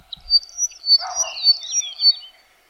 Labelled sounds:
Forest Wagtail (Dendronanthus indicus)
- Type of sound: song
- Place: Longcanggou, Yingjing, Sichuan, China
- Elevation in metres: 1800
- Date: 2015-06-11 07:30